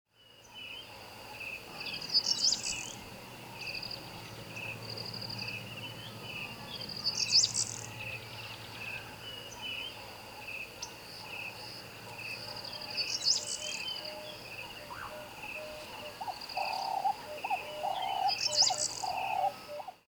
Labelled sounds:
Cinnamon-breasted Bunting (Emberiza tahapisi)
- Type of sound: song
- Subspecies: tahapisi
- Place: Gembe Hills, Kenya
- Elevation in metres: 1350
- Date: 2017-11-28 06:45